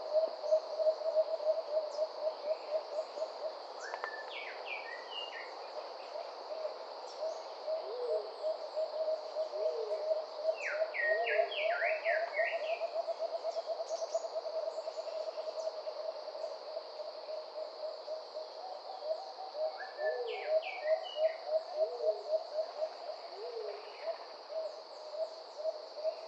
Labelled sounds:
White-eared Brown Dove (Phapitreron leucotis)
- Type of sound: song